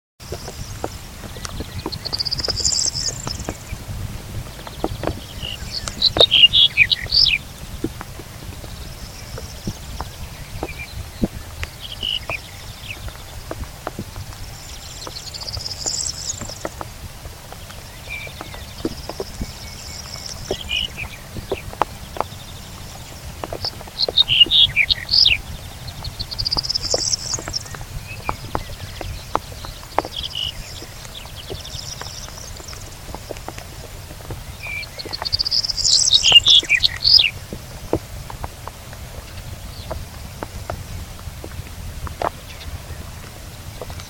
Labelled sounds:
Black-headed Bunting (Emberiza melanocephala)
- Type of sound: song
- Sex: male
- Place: Zlatinata, Strelcha, Pazardzhik Province, Bulgaria
- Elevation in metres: 480
- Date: 2015-05-11 15:08
- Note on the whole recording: Slight rain